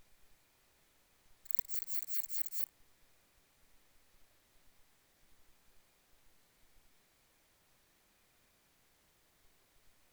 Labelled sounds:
Akarnanika Greek Bush-cricket (Parnassiana nigromarginata)
- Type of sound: calling song